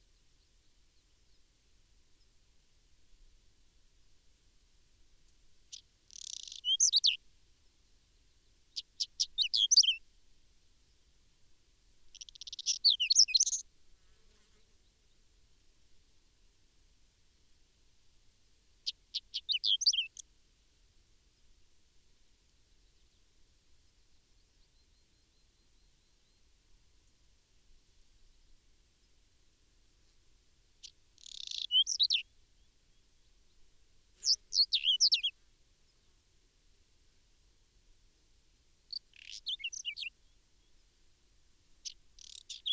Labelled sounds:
Whinchat (Saxicola rubetra)
- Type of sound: song